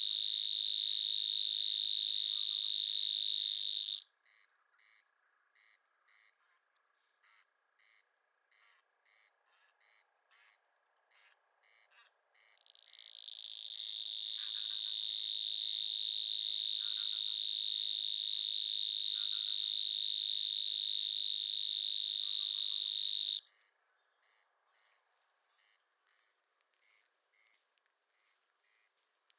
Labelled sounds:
Savi's Warbler (Locustella luscinioides)
- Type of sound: song